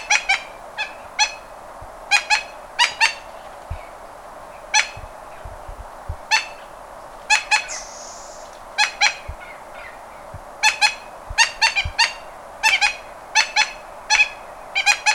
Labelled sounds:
Grey-breasted Mountain Toucan (Andigena hypoglauca)
- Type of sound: call